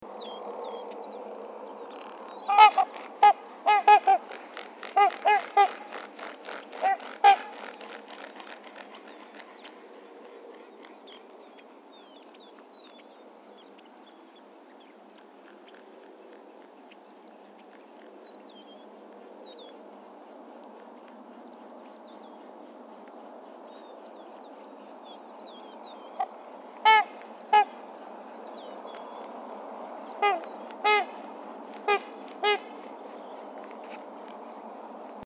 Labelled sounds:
Trumpeter Swan (Cygnus buccinator)
- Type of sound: call
- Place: Fen Road, Sauk City, Sauk County, Wisconsin, United States
- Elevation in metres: 240
- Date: 2018-10-13 08:20
- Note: Given in flight by one of a pair